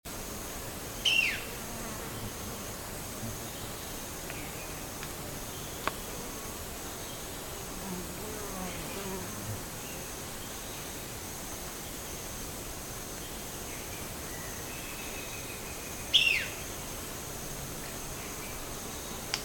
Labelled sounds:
Golden-headed Manakin (Ceratopipra erythrocephala)
- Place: PNN Chiribiquete, cunaré- Amú, Colombia
- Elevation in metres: 350
- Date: 2001-01-02